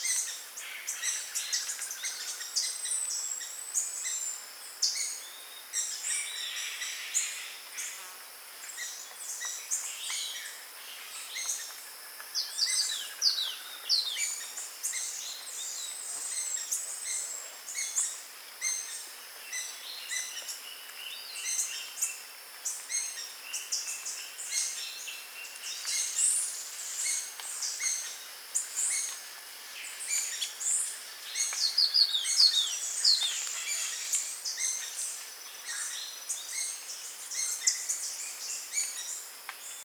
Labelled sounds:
Grey Elaenia (Myiopagis caniceps)